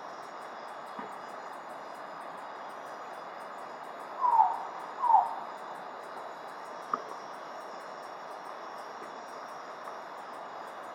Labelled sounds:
Papuan Boobook (Ninox theomacha)
- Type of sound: song